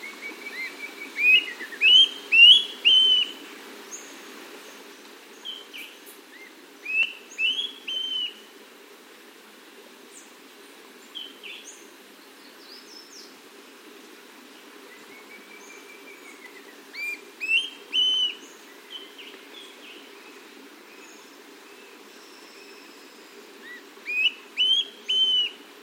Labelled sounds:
Grey-hooded Attila (Attila rufus)
- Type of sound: song
- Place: Boa Nova wet forest, Bahia, Brazil
- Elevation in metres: 800
- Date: 2017-03-16 08:30